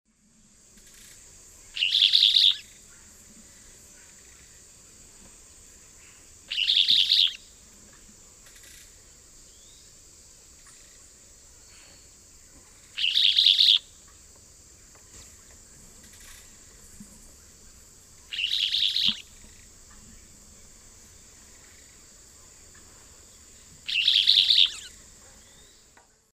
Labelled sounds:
Rufous-bellied Euphonia (Euphonia rufiventris)
- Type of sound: song?
- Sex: male
- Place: Orellana: Laguna Añangu ('Napo Wildlife Center'), s-bank Río Napo, Ecuador
- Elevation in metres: 230